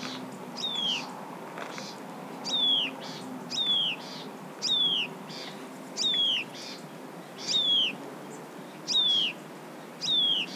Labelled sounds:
Hutton's Vireo (Vireo huttoni)